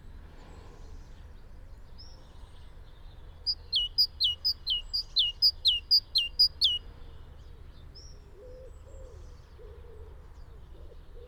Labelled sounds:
Great Tit (Parus major)